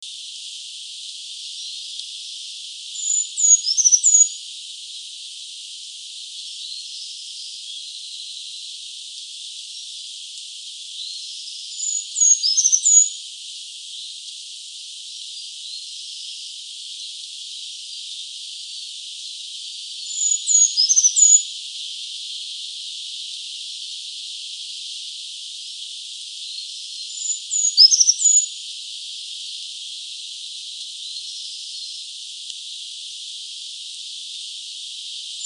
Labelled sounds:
Brown Creeper (Certhia americana)
- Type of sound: song
- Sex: male
- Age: adult
- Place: 2310 North Wygant Street, North Portland, Multnomah County, Oregon, United States
- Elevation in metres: 60
- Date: 2020-04-18 08:13